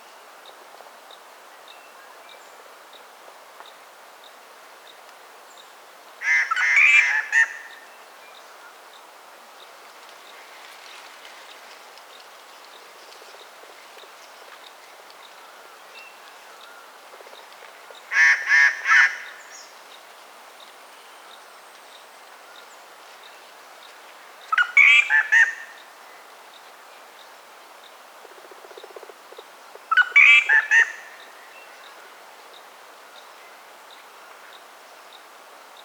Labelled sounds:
Grey Treepie (Dendrocitta formosae)
- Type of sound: call